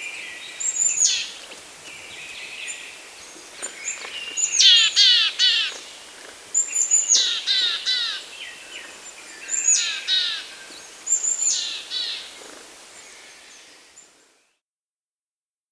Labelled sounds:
Willow Tit (Poecile montanus)
- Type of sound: call